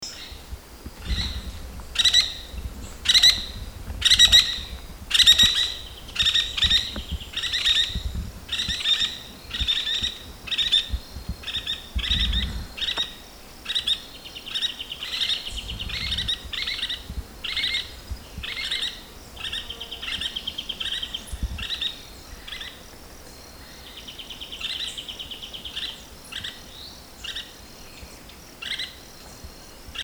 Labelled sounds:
Yellow-fronted Woodpecker (Melanerpes flavifrons)
- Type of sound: flight call, song
- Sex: female, male
- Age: adult
- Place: Miracatu, São Paulo, Brazil
- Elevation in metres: 480
- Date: 2022-07-10 05:30